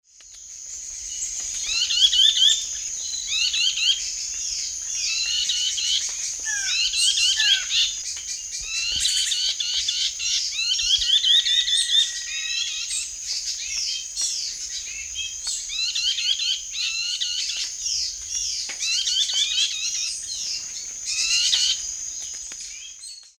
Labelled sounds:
Tawny-crowned Greenlet (Tunchiornis ochraceiceps)
- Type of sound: call
- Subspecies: bulunensis
- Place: Esmeraldas: San Miguel, Río Cayapas, Ecuador
- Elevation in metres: 70